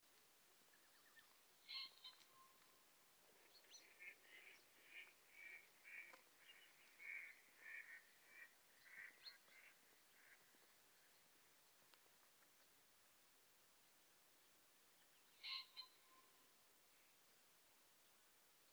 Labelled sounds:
Common Pheasant (Phasianus colchicus)
- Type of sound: call
- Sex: male
- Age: adult
- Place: Chong Ming Dong Tan NR, China
- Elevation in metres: 0
- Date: 2019-01-18 9:19